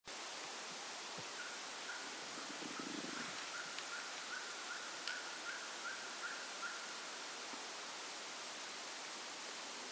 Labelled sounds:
Ferruginous Pygmy Owl (Glaucidium brasilianum)
- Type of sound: song
- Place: Palo Injerto - Reserva Monte Mojino, Sonora, Mexico
- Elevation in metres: 400
- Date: 2014-12-15 06:00
- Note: High pass filter ran and amplified. Same individual as XC283612. Near river and area of tropical deciduous forest